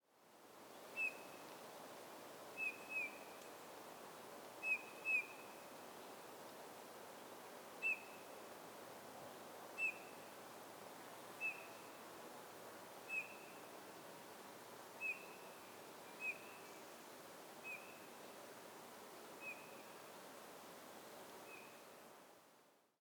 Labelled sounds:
Eurasian Bullfinch (Pyrrhula pyrrhula)
- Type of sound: call, flight call
- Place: Gmina Jeleśnia (near Námestovo), Żywiec County, Silesian Voivodeship, Poland
- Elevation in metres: 1300
- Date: 2021-08-20 10:00